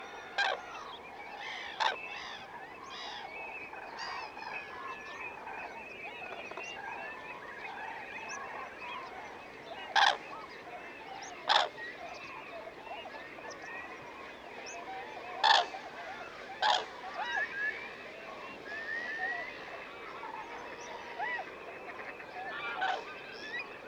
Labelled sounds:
Common Crane (Grus grus)
- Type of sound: flight call
- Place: Arrondissement de Bar-sur-Aube (near Radonvilliers), Aube, Grand Est, France
- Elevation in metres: 140
- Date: 2022-01-01 08:00